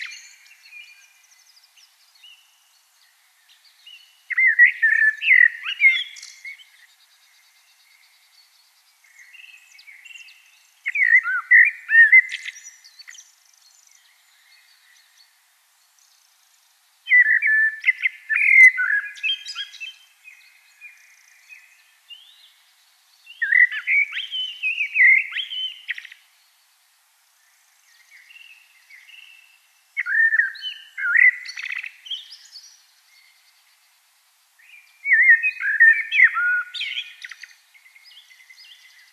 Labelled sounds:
Common Blackbird (Turdus merula)
- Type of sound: song